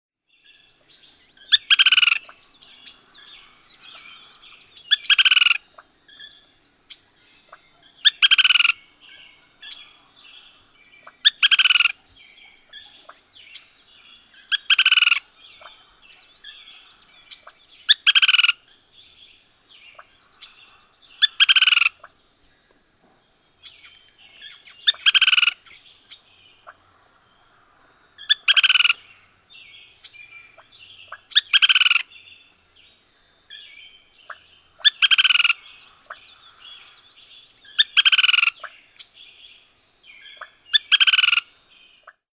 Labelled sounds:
Dark-breasted Spinetail (Synallaxis albigularis)
- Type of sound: song
- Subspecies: rodolphei
- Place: Wildsumaco, 5km NW Guagua Sumaco, Napo, Ecuador
- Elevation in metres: 1450
- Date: 2011-02-23 15:45